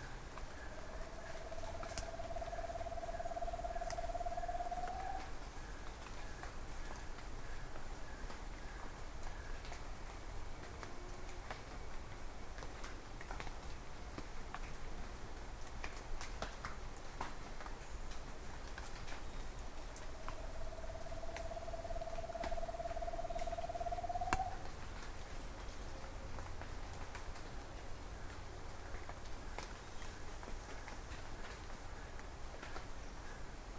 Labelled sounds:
Giant Antpitta (Grallaria gigantea)
- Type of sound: song